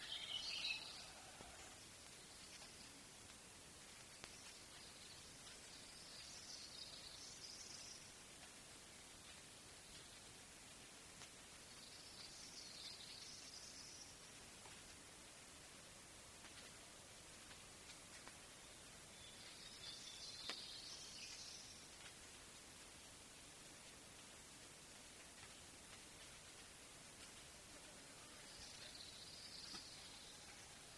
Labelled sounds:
White-browed Shortwing (Brachypteryx montana)
- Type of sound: song